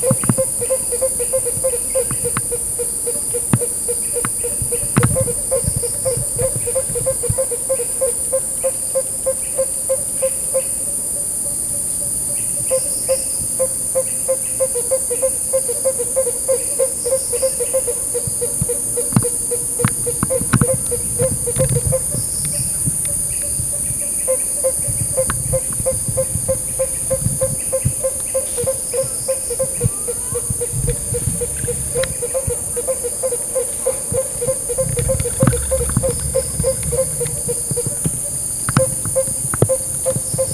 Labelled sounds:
Red-crowned Barbet (Psilopogon rafflesii)
- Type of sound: call